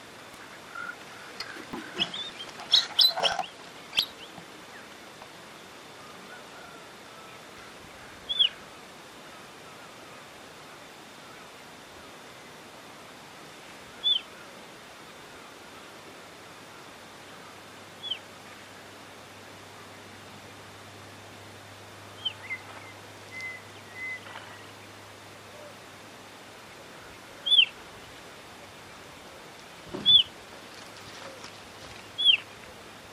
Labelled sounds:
Grey Monjita (Nengetus cinereus)